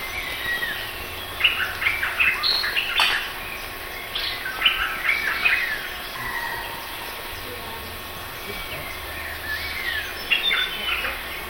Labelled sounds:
Stripe-throated Bulbul (Pycnonotus finlaysoni)
- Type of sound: song
- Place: Tmat Boey, Preah Vihear Province, Cambodia
- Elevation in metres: 70
- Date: 2015-02-07 09:00